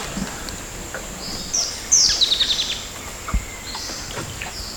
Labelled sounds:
Scaled Spinetail (Cranioleuca muelleri)
- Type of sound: song
- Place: Rio Madeira, near Autazes, Amazonas., Brazil
- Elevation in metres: 50
- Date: 2014-05-26 07:30